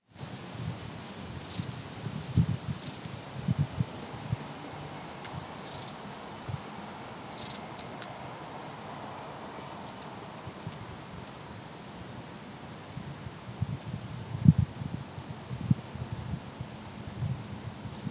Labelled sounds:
Long-tailed Tit (Aegithalos caudatus)
- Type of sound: call
- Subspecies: caudatus
- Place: Budapest, Budapest, Budapest, Hungary
- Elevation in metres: 400
- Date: 2014-11-15 09:00